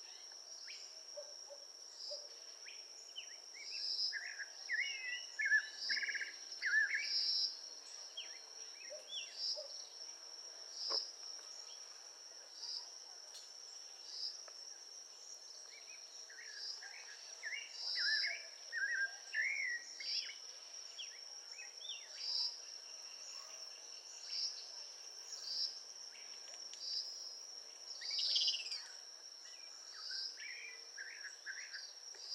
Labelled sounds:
Rufous-backed Thrush (Turdus rufopalliatus)
- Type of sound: song